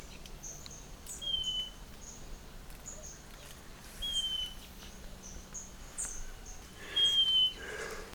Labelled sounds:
Blue-naped Chlorophonia (Chlorophonia cyanea)
- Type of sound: call
- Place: São Francisco do Sul, Santa Catarina, Brazil
- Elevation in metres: 20
- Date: 2020-01-17 09:36